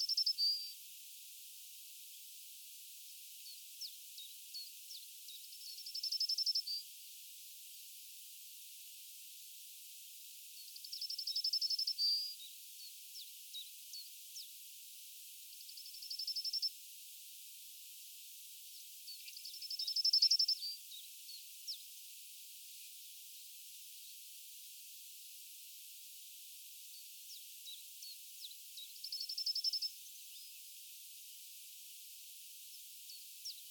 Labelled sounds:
Yellowhammer (Emberiza citrinella)
- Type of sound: song